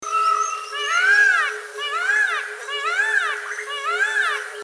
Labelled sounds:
Indian Peafowl (Pavo cristatus)
- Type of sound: call
- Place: Aldona, North Goa, Goa, India
- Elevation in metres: 0
- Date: 2012-09-20 16:48